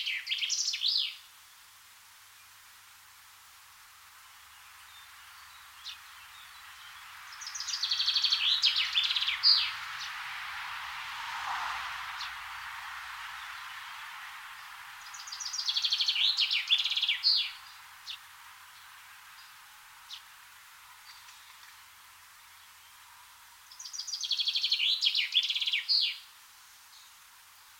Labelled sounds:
Common Chaffinch (Fringilla coelebs)
- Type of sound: song